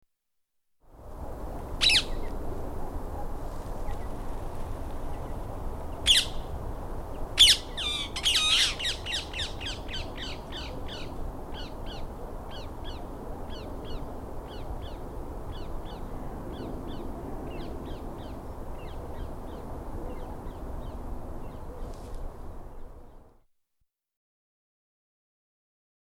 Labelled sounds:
Rose-ringed Parakeet (Psittacula krameri)
- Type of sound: call
- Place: Chobham, Surrey, United Kingdom
- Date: 2005-11-17 15:00
- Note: Two birds calling and flying away